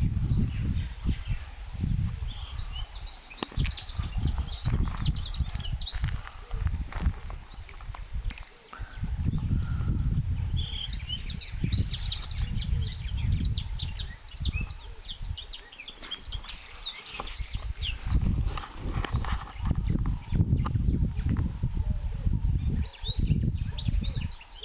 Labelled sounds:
Cape Canary (Serinus canicollis)
- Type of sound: song